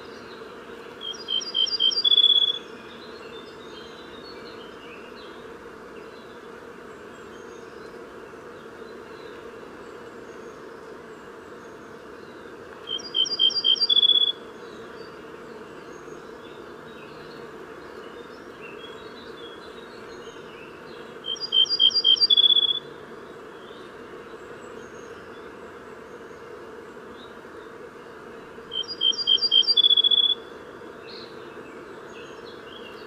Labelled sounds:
Ortolan Bunting (Emberiza hortulana)
- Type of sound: song